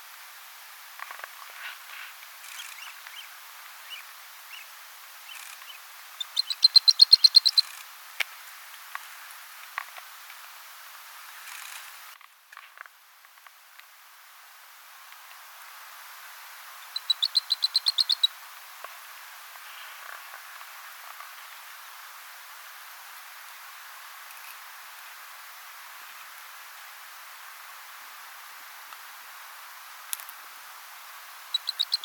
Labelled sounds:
Scale-throated Earthcreeper (Upucerthia dumetaria)
- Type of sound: song